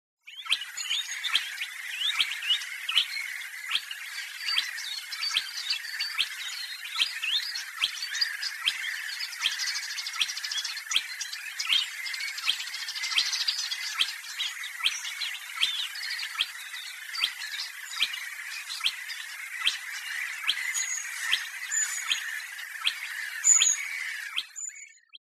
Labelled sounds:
Spotted Crake (Porzana porzana)
- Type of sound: call, song
- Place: Lokeren, East Flanders, Flemish Region, Belgium
- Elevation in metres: 0
- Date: 2008-06-16 18:00
- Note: Locatie: Molsbroek Lokeren, europees natuurgebied